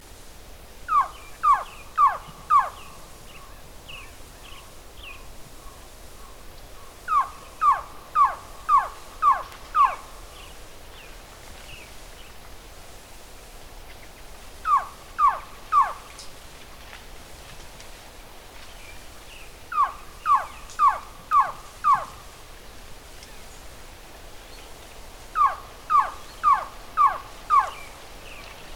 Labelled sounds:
Mountain Trogon (Trogon mexicanus)
- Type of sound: song
- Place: Cerro San Felipe (La Cumbre), Oaxaca, Mexico
- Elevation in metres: 2600
- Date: 2001-03-21 09:00
- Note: ID certainty 100%. (Archiv. tape 125 side A track 48 seq. B)